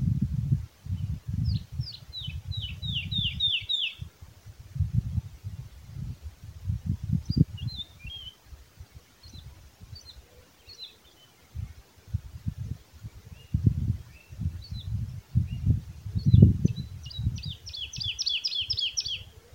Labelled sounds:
Woodlark (Lullula arborea)
- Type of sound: song